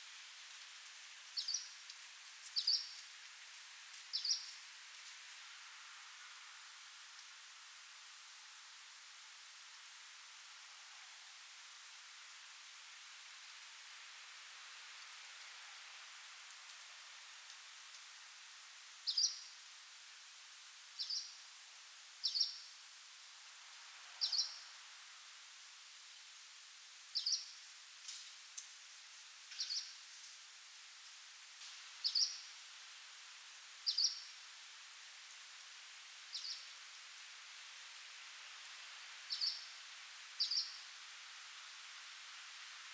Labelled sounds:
Hume's Leaf Warbler (Phylloscopus humei)
- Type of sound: call